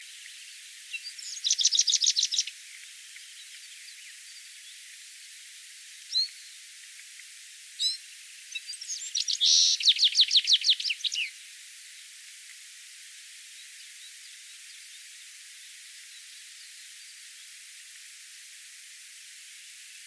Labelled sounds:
Citril Finch (Carduelis citrinella)
- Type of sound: call, song
- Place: Habkern, Interlaken District, Canton of Bern, Switzerland
- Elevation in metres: 1700
- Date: 2014-05-18 10:00